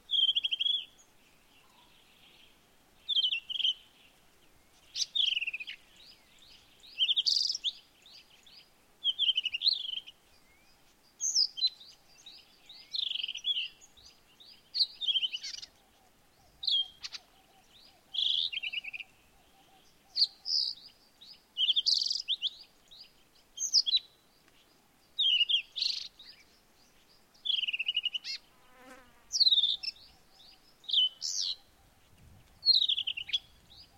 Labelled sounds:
Rufous-tailed Scrub Robin (Cercotrichas galactotes)
- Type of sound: song